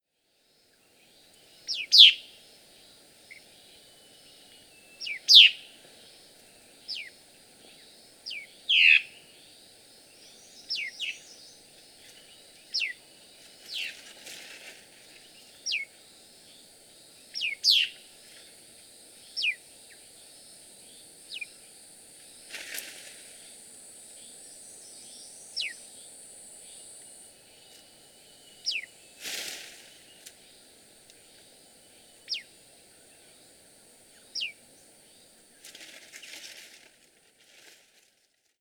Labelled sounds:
White-browed Laughingthrush (Pterorhinus sannio)
- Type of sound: call
- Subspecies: comis
- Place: Doi Lang West Slope, Doi Pha Hom Pok National Park, Fang, Chiang Mai, Thailand
- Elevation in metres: 1700
- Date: 2019-02-23 16:33